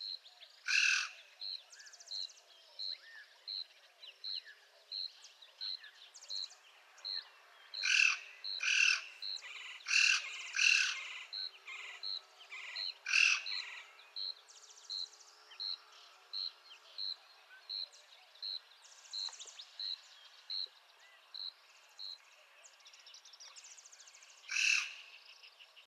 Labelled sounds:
Black-throated Magpie-Jay (Calocitta colliei)
- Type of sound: call